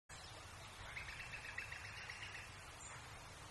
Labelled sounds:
Iberian Green Woodpecker (Picus sharpei)
- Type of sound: alarm call
- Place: río jándula, sierra de andújar, jaén, andalucía, Spain
- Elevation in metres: 240
- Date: 2017-10-23
- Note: Grabación realizada en bosque mediterráneo mixto que circunda un río y la presa de un embalse